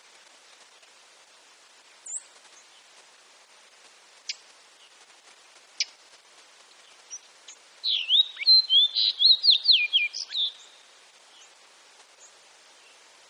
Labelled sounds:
Red Fox Sparrow (Passerella iliaca)